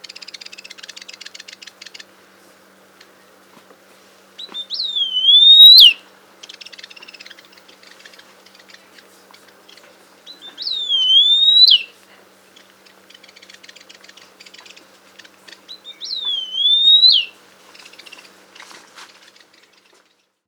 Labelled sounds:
Sunda Bush Warbler (Horornis vulcanius)
- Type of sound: song